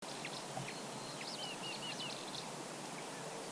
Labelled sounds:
Black-bellied Antwren (Formicivora melanogaster)
- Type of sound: call
- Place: Inhambupe, Bahia, Brazil
- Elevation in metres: 200
- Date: 2014-03-19 06:00
- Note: FCF0788 - Fonoteca Casa da Floresta